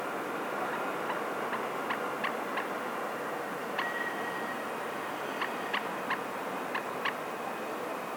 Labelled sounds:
Common Moorhen (Gallinula chloropus)
- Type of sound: call, flight call, nocturnal flight call
- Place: Montpellier, Hérault, Occitanie, France
- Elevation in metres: 30
- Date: 2020-04-12 22:32